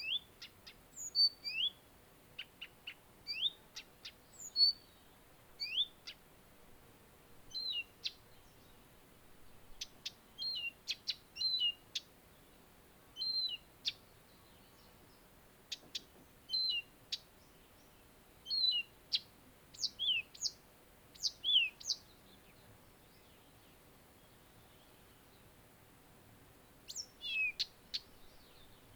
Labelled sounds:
Blyth's Reed Warbler (Acrocephalus dumetorum)
- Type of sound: song